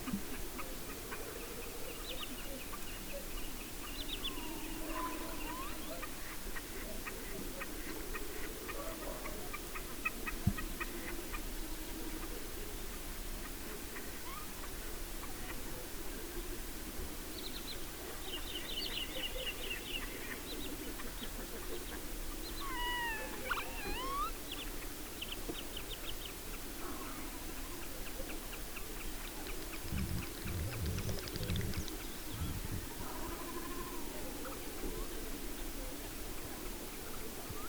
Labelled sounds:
Great Snipe (Gallinago media)
- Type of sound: song